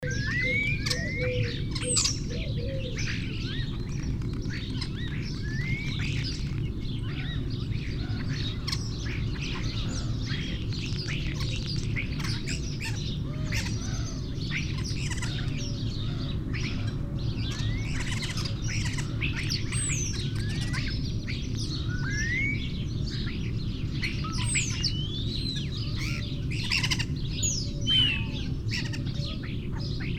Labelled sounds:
Common Starling (Sturnus vulgaris)
- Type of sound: call, flight call
- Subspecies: vulgaris
- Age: adult
- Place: Ryedale District (near Helperthorpe), North Yorkshire, England, United Kingdom
- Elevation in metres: 80
- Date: 2021-01-03 08:34
- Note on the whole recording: Starling calls ... SASS pointing skywards to Zoom H5 ... taken from extended recording ... background noise ... central heating